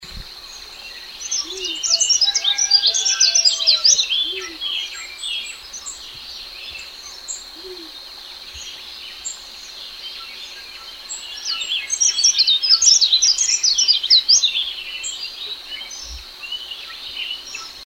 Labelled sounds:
Ashy-bellied White-eye (Zosterops citrinella)
- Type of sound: call, song
- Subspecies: unicus
- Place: Cibal, Manggarai Timur, Nusa Tenggara Timur, Indonesia
- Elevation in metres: 850
- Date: 2015-06-26 09:30